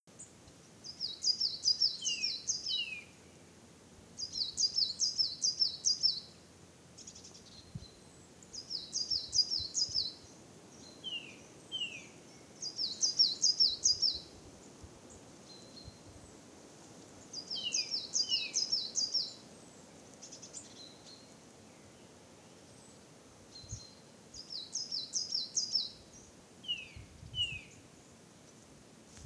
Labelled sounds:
Coal Tit (Periparus ater)
- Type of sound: song
- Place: Campo de Daroca (near Torralbilla), Zaragoza, Aragón, Spain
- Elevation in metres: 1000
- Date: 2024-04-02 18:30